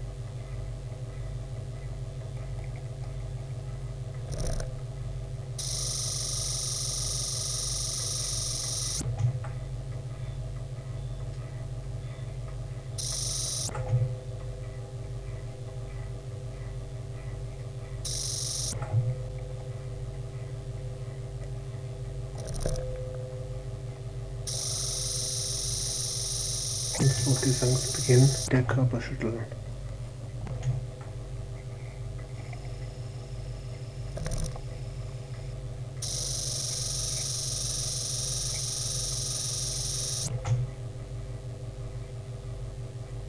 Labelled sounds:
Toothless Bush-cricket (Rhacocleis edentata)